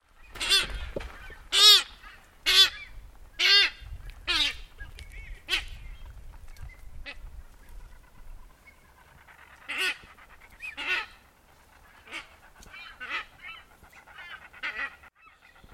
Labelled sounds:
Nazca Booby (Sula granti)
- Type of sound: call
- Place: Isla Genovesa, Galapagos, Ecuador
- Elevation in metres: 40
- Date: 2016-07-30 09:00
- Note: Pair with chick at nest; one of the adults calling